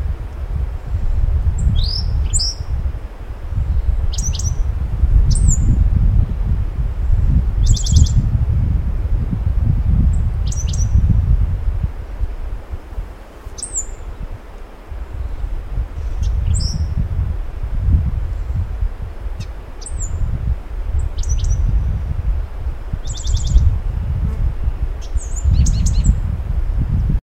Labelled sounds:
Five-striped Sparrow (Amphispizopsis quinquestriata)
- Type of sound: song